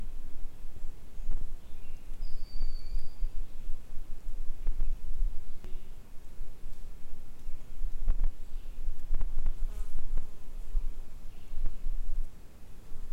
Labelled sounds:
Broad-winged Hawk (Buteo platypterus)
- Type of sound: call
- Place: Great Cacapon, Morgan, West Virginia, United States
- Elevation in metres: 600
- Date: 2013-06-23 02:30